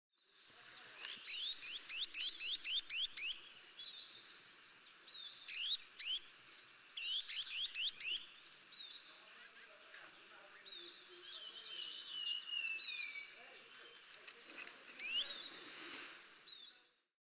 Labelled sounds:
Whiskered Yuhina (Yuhina flavicollis)